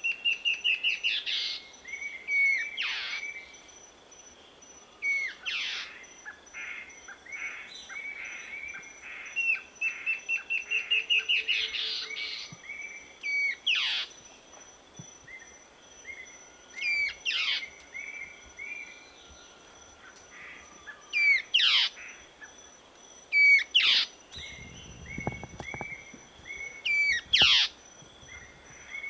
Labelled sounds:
Spix's Warbling Antbird (Hypocnemis striata)